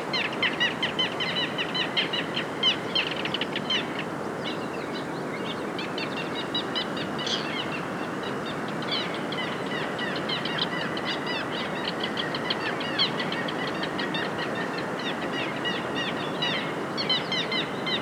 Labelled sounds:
Little Gull (Hydrocoloeus minutus)
- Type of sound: call